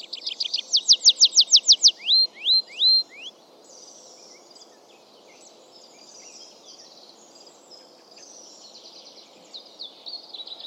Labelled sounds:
Tree Pipit (Anthus trivialis)
- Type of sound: song